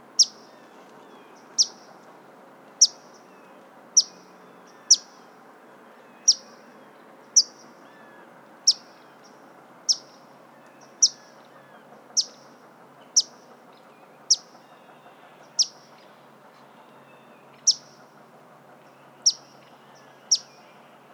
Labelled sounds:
Swamp Sparrow (Melospiza georgiana)
- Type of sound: call